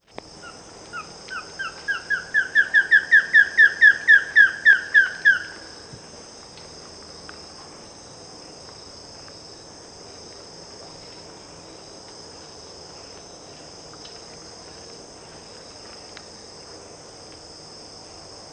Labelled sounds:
Buff-throated Woodcreeper (Xiphorhynchus guttatus)
- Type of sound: song
- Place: Madre de Dios, CICRA-Los Amigos Research Station, Peru
- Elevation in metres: 280
- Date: 2010-08-18 07:00